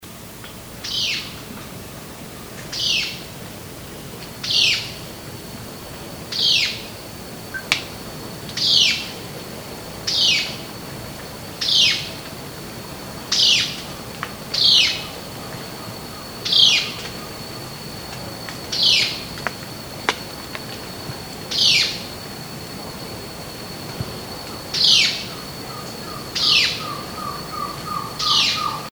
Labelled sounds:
Black-capped Foliage-gleaner (Philydor atricapillus)
- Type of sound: call
- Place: Brazil Condomínio Morada da Praia, Praia de Boracéia, Bertioga, São Paulo, Brazil
- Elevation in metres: 8